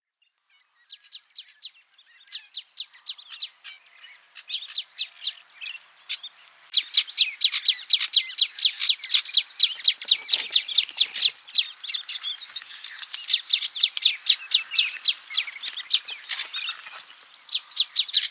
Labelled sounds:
Beautiful Sunbird (Cinnyris pulchellus)
- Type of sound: call, song
- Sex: male
- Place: Ille de Jata, Guinea-Bissau
- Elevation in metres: 0
- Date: 2020-01-18 17:43